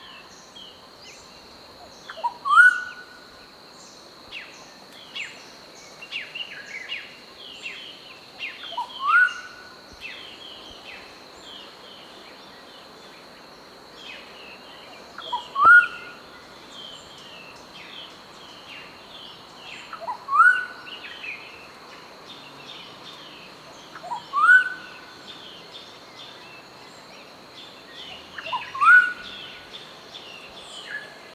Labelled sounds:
Mountain Oriole (Oriolus percivali)
- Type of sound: song